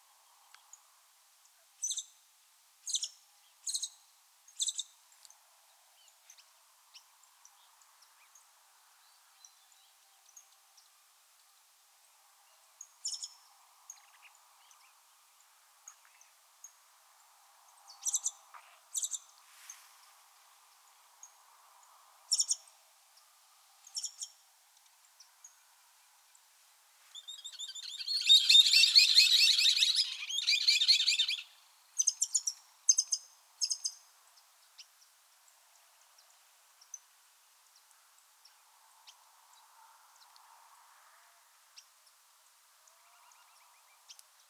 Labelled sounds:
Scimitar-billed Woodcreeper (Drymornis bridgesii)
- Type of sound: call, song
- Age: adult
- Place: Barra do Quaraí, Rio Grande do Sul, Brazil
- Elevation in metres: 50
- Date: 2023-07-27